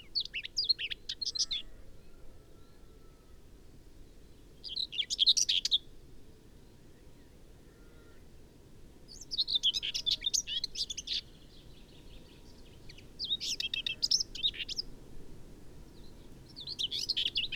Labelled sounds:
Common Whitethroat (Curruca communis)
- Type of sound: song